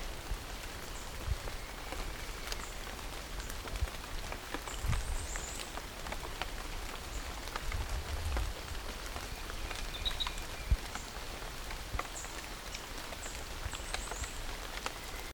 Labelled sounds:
Brown Tanager (Orchesticus abeillei)
- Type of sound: song